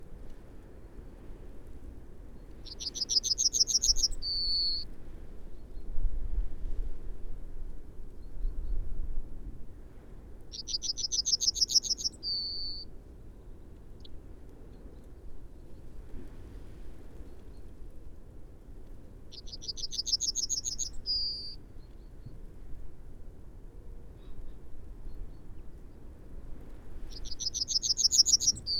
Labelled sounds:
Yellowhammer (Emberiza citrinella)
- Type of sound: song
- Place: Ryedale District (near West Lutton), North Yorkshire, England, United Kingdom
- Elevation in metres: 100
- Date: 2015-03-02 07:21